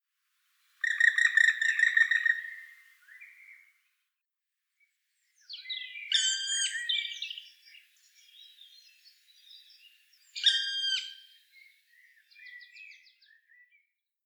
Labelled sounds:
Black Woodpecker (Dryocopus martius)
- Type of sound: call
- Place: Oefter Wald, Essen, Nordrhein-Westfalen, Germany
- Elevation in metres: 90
- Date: 2017-04-02 17:00